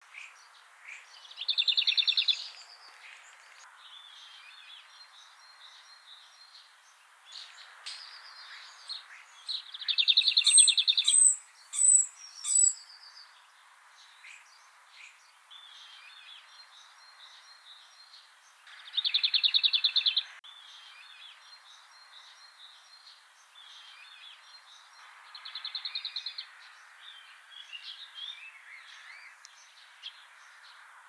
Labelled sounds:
Lesser Whitethroat (Curruca curruca)
- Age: adult
- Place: Hofstten/Hagenheim, Garten Wenning, Landsberg am Lech, Oberbayern, Bayern, Germany
- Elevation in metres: 650
- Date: 2022-05-03 06:18